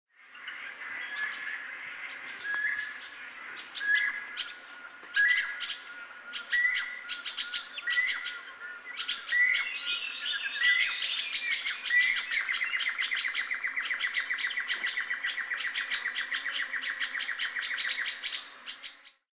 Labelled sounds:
Levaillant's Cuckoo (Clamator levaillantii)
- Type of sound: song
- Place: Janjanbureh, Janjanbureh, Central River, Gambia
- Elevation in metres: 10
- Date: 2018-06-23 17:30